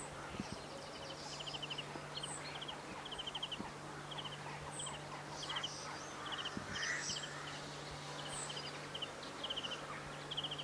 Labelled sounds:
Spotted Flycatcher (Muscicapa striata)